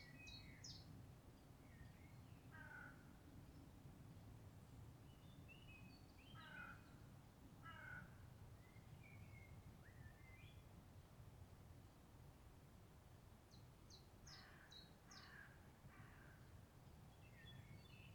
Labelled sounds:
Common Chiffchaff (Phylloscopus collybita)